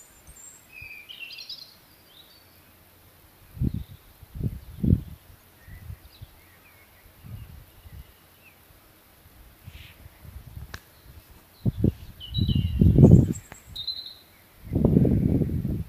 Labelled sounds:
European Robin (Erithacus rubecula)